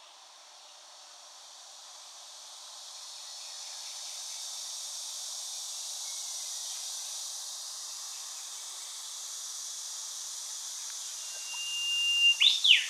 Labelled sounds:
Brown-flanked Bush Warbler (Horornis fortipes)
- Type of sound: song